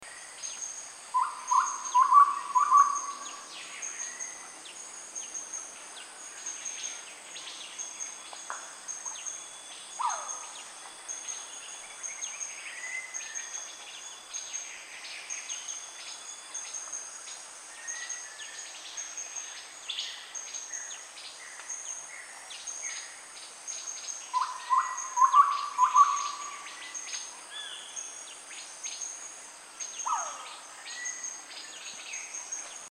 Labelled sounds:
Chestnut-rumped Babbler (Stachyris maculata)
- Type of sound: song
- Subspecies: maculata
- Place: Way Kambas NP, Lampung, Sumatra, Indonesia
- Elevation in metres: 30
- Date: 2016-07-13 17:51